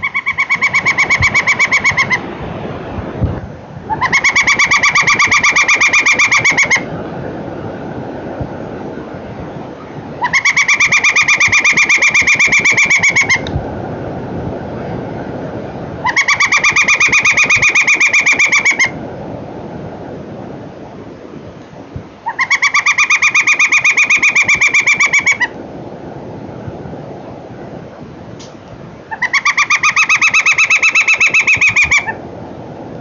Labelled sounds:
Koepcke's Screech Owl (Megascops koepckeae)
- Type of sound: song